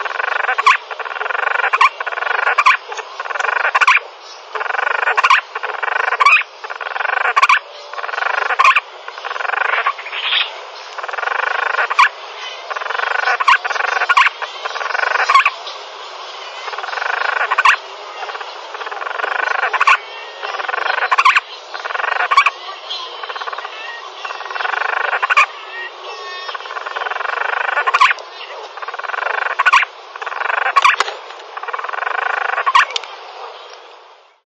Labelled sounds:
Band-rumped Storm Petrel (Hydrobates castro)
- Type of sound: song